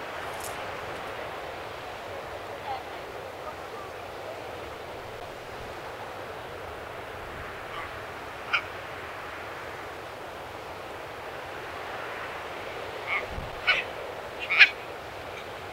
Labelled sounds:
Red-tailed Tropicbird (Phaethon rubricauda)